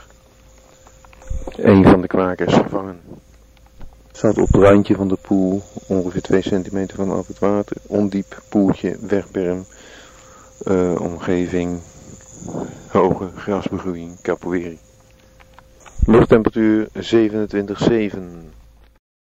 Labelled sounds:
Rhinella granulosa